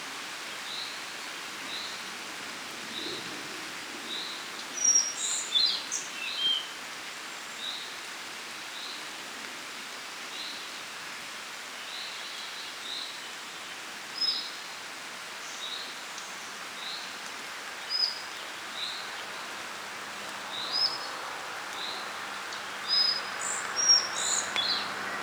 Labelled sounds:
Collared Flycatcher (Ficedula albicollis)
- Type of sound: song